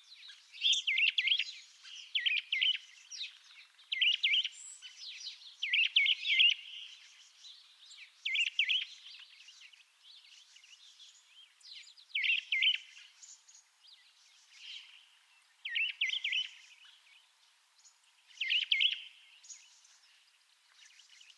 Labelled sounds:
Crissal Thrasher (Toxostoma crissale)
- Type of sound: call